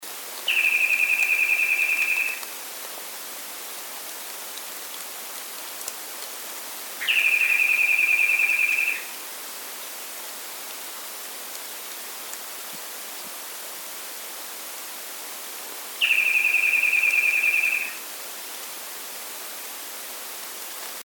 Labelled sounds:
Equatorial Antpitta (Grallaria saturata)
- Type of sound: call
- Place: Yanacocha reserve, Pichincha, Ecuador
- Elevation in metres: 3700
- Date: 2001-01-06 05:30